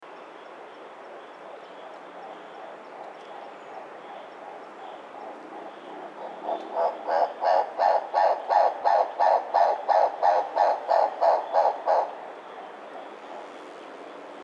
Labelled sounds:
Knysna Turaco (Tauraco corythaix)
- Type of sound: song
- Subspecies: corythaix
- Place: Rugbos picnic site, Kou-Kamma, Western District, Eastern Cape, South Africa
- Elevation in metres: 240
- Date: 2019-11-15 09:51